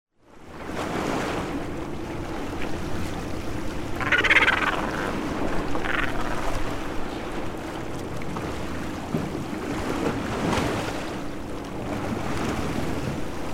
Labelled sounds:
Antipodean Albatross (Diomedea antipodensis)
- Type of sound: call
- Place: Kaikoura, Kaikoura District, Canterbury, New Zealand
- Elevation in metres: 50
- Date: 2018-11-23 08:00
- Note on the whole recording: Aggressive calls from a mostly dark-winged bird as it fought for chum behind the Albatross Encounters boat